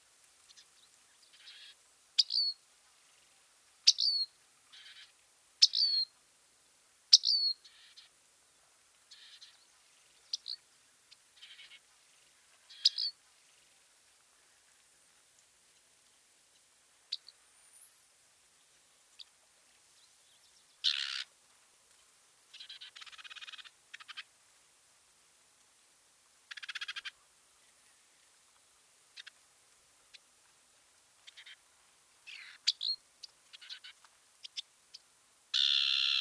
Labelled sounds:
Rock Wren (Salpinctes obsoletus)
- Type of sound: call